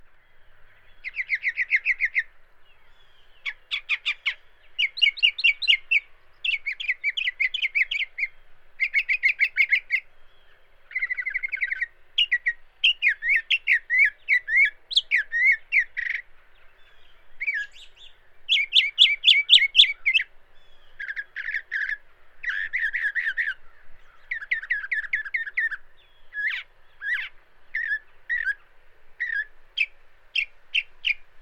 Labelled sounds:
Northern Mockingbird (Mimus polyglottos)
- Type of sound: song
- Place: Elk River, Franklin County, Tennessee, United States
- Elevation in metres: 296
- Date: 2008-03-13 18:19